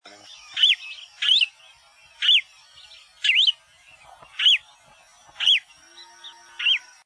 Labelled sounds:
Yellow-rumped Marshbird (Pseudoleistes guirahuro)
- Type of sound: call
- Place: San Miguel Potrero Departamento de Itapúa, Paraguay
- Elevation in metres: 280
- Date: 2001-09-27 11:00
- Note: Sounds of two flying birds